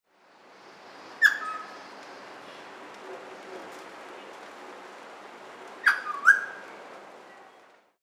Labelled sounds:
Hornbill Friarbird (Philemon yorki)
- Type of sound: call
- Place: Cairns, Queensland, Australia
- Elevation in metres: 0
- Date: 2015-08-14 17:00